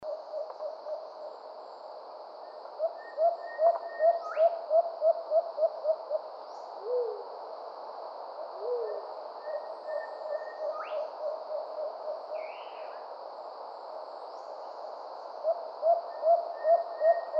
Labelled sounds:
White-eared Brown Dove (Phapitreron leucotis)
- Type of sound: song
- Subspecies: nigrorum
- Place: Nug-As Forest, Alcoy, Cebu, Central Visayas, Philippines
- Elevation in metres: 750
- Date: 2020-03-04 06:54
- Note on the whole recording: This taxon seems to have two types of song on Cebu [unless I have confused it with Philippine Coucal...this particular bird not seen]